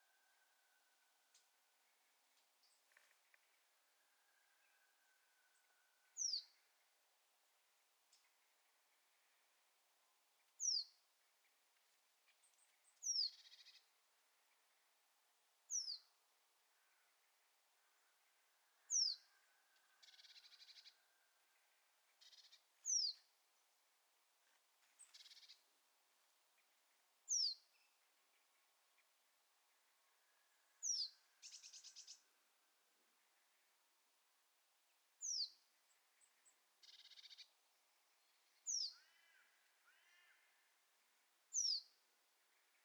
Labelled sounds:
Common Reed Bunting (Emberiza schoeniclus)
- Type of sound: call
- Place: Saint-Aybert, Hainaut, Walloon Region, France
- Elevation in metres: 20
- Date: 2017-01-17 10:00